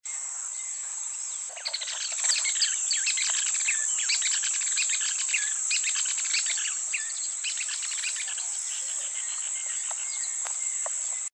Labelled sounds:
Lesser Wagtail-Tyrant (Stigmatura napensis)
- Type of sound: duet, song
- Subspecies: napensis
- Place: Island in Napo downstream from Sacha Lodge, Ecuador
- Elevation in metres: 250
- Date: 2010-01-19 08:10
- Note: Response well after playback from a pair (the same as in XC95603) in Tessaria thicket